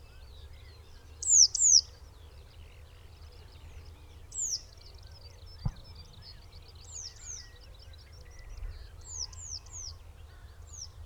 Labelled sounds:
Western Yellow Wagtail (Motacilla flava)